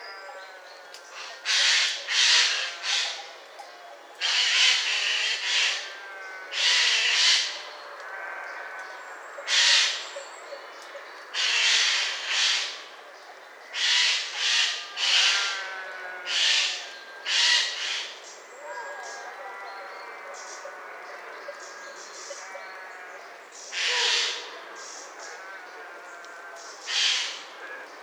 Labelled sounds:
Eurasian Jay (Garrulus glandarius)
- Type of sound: call
- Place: Galez, Hautes-Pyrénées, Occitanie, France
- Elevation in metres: 460
- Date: 2021-11-21 10:17